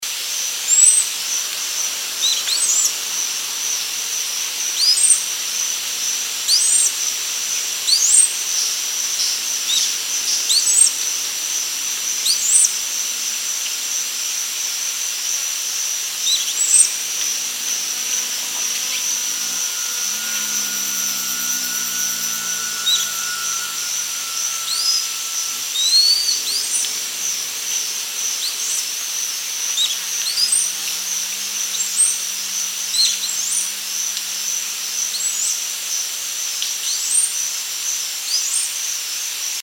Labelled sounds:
White-browed Purpletuft (Iodopleura isabellae)
- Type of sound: song?
- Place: Serra dos Carajás, PA, Brazil
- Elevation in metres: 580
- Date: 2006-01-22 16:00
- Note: Two birds perched on tree top. Not sure if both were vocalising or only one